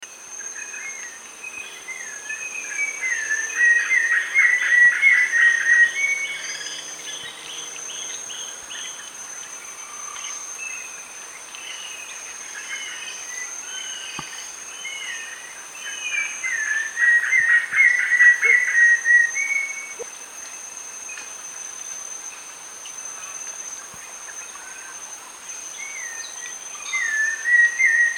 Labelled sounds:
Kemp's Longbill (Macrosphenus kempi)
- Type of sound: song
- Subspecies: kempi
- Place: Nyamibe Forest (South), Ghana
- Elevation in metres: 200
- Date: 2016-04-14